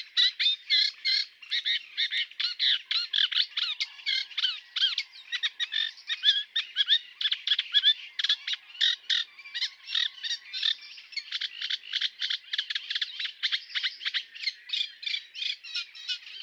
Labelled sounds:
Eurasian Reed Warbler (Acrocephalus scirpaceus)
- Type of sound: song